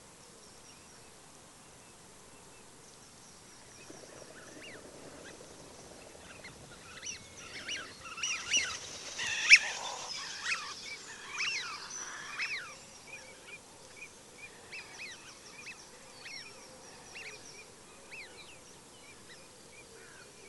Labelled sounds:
Eurasian Wigeon (Mareca penelope)
- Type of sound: flight call
- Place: Saleen Creek, County Cork, Ireland
- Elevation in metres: 0
- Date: 2022-04-03 22:00